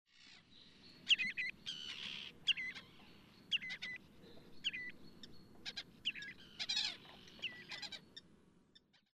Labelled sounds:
Common Redshank (Tringa totanus)
- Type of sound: call
- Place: Lewsze Peatworks, Podlaskie Voivodeship, Poland
- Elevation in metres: 140
- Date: 2017-07-08 15:30
- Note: habitat: wetland, peat mine